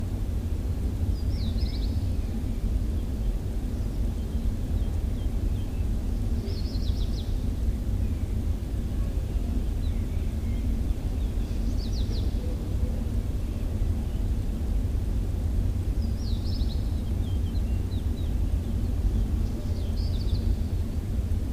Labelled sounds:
Black Redstart (Phoenicurus ochruros)
- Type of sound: call
- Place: São Nicolau (near Lisboa), Lisbon, Lisboa, Portugal
- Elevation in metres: 10
- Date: 2022-04-26 05:38